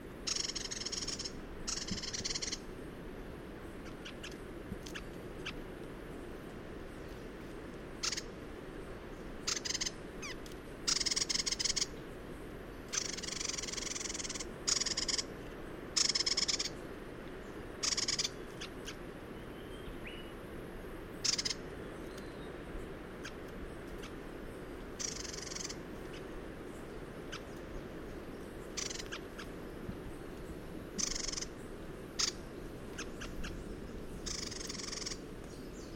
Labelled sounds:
Mountain Tailorbird (Phyllergates cucullatus)
- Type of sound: song
- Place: Seram Utara, Kabupaten Maluku Tengah, Maluku, Indonesia
- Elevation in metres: 1800
- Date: 2017-08-30 06:00